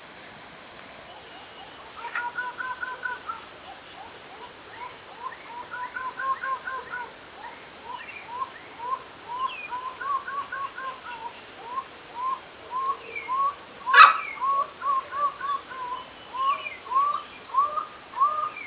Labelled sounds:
Laughing Falcon (Herpetotheres cachinnans)
- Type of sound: duet, song
- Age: adult
- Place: Taquaral de Goiás, Taquaral de Goiás, Goiás, Brazil
- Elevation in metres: 750
- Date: 2022-03-03 6:26